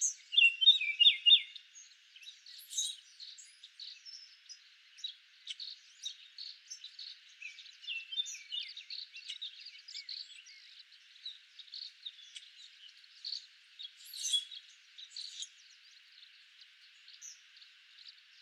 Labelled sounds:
Baltimore Oriole (Icterus galbula)